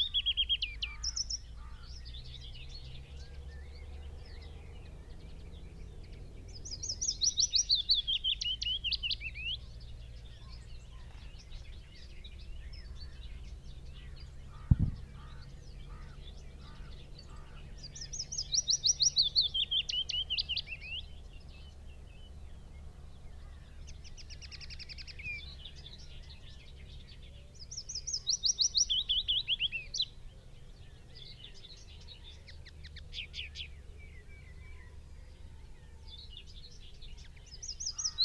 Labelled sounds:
Willow Warbler (Phylloscopus trochilus)
- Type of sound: song